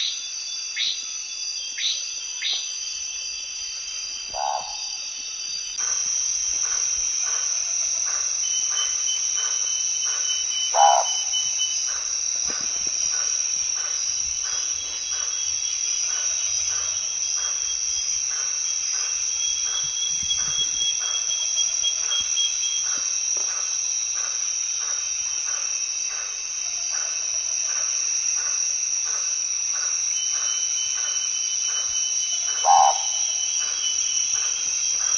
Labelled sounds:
Moluccan Scops Owl (Otus magicus)
- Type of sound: song